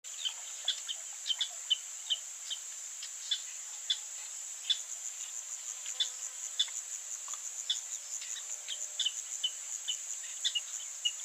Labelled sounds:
Water Rail (Rallus aquaticus)
- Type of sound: call
- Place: brazo del este, sevilla, andalucía, Spain
- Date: 2016-09-25